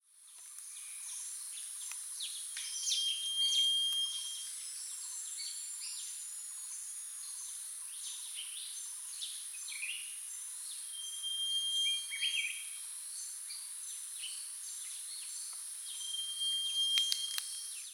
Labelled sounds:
Green Cochoa (Cochoa viridis)
- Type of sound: song
- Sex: female
- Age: adult
- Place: Doi Suthep-Pui NP, Thailand
- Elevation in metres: 1600
- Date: 2022-04-09 10:30